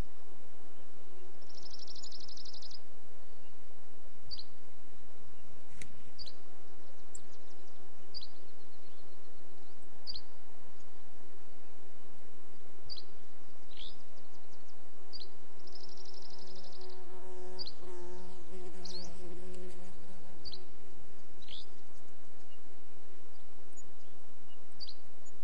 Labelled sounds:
American Dusky Flycatcher (Empidonax oberholseri)
- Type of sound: song